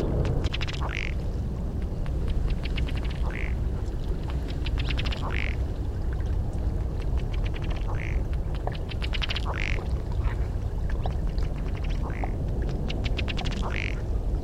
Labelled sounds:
Ruddy Duck (Oxyura jamaicensis)